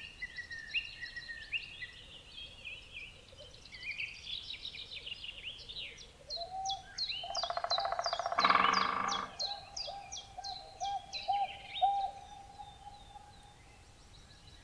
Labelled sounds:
Eurasian Three-toed Woodpecker (Picoides tridactylus)
- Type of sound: drumming